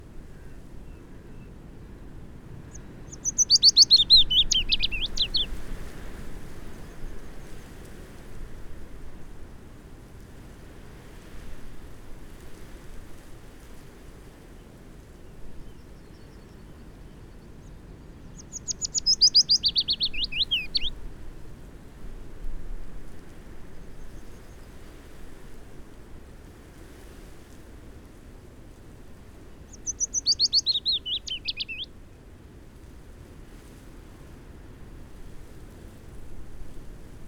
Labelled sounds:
Willow Warbler (Phylloscopus trochilus)
- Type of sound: song
- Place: Ryedale District (near West Heslerton), North Yorkshire, England, United Kingdom
- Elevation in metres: 140
- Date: 2017-05-03 07:40